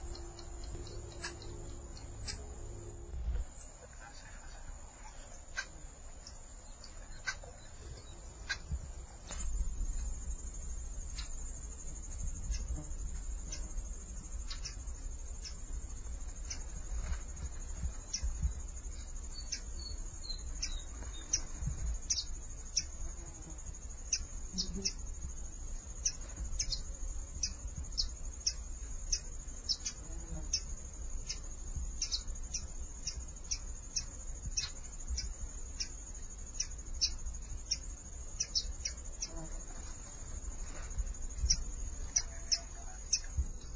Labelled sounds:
Freckle-breasted Thornbird (Phacellodomus striaticollis)
- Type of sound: call
- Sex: female, male
- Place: Reserva Otamendi, Campana, Buenos Aires, Argentina
- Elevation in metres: 20
- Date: 2001-12-16 17:30
- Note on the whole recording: Calls of a pair of thornbirds in low shrubs and aquatic vegetation near a channel. Also calls of rushbirds Phleocryptes melanops